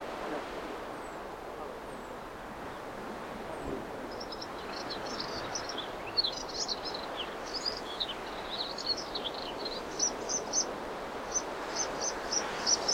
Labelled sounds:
Melodious Warbler (Hippolais polyglotta)
- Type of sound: song
- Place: Kilnsea, East Riding of Yorkshire, England, United Kingdom
- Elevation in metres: 0
- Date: 2016-05-30 13:00